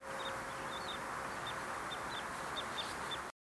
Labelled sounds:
Parrot Crossbill (Loxia pytyopsittacus)
- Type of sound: flight call
- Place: Amersfoort, Amersfoort, Utrecht, Netherlands
- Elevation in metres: 30
- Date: 2022-10-19 08:51
- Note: during migration counting at Telpost Hazewater